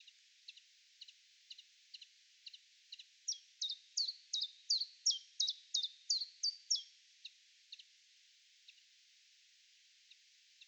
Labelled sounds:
Common Chiffchaff (Phylloscopus collybita)
- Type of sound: song
- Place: Måndagsskogarna, Ljusdal, Hälsingland, Sweden
- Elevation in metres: 320
- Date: 2019-07-21 05:51
- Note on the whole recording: Bird appeared a bit exhausted, which maybe could explain the te-te-sounds between the song parts